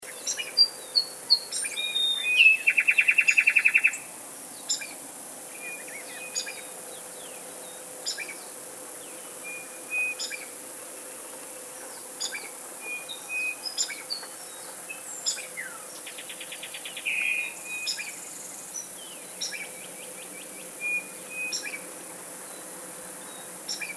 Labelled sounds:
Striped Cuckoo (Tapera naevia)
- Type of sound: song
- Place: La Paz, Departamento de La Paz, Honduras
- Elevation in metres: 600
- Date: 2020-07-18 08:30
- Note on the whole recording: Grabado con Olympus LS-P4 conectada a un micrófono Sennheiser ME66/K6 y un windshield Auray WSS-2122 en el hotspot de ebird "Lagunas de oxidación". el ave canto aproximadamente por 10 min